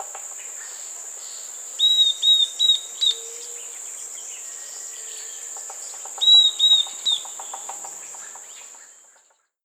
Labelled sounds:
Southern Beardless Tyrannulet (Camptostoma obsoletum)
- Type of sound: call
- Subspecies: caucae
- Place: Mana Dulce, Cundinamarca, Colombia
- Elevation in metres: 380
- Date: 2018-07-23 08:30